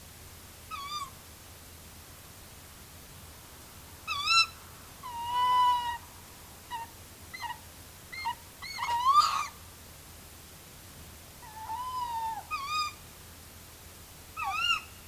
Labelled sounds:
Tawny Owl (Strix aluco)
- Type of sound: alarm call, call, flight call, nocturnal flight call, song
- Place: Flamborough, East Riding of Yorkshire, England, United Kingdom
- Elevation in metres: 50
- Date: 2021-10-21 23:00